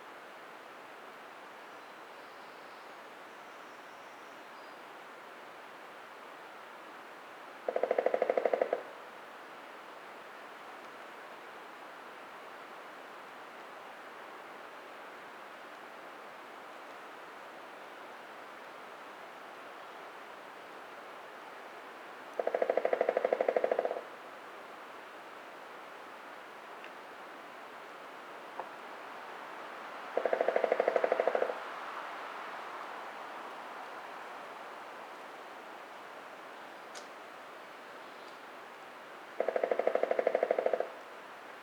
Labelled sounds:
Eurasian Three-toed Woodpecker (Picoides tridactylus)